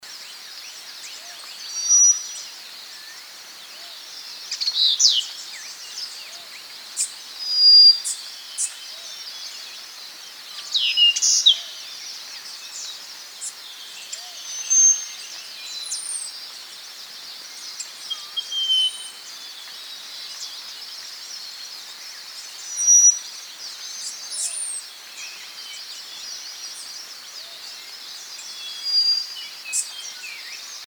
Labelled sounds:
Rufous-headed Tailorbird (Phyllergates heterolaemus)
- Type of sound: song
- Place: New Bataan, Compostela Valley, Davao Region, Philippines
- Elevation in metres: 1100
- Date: 2020-02-14 06:18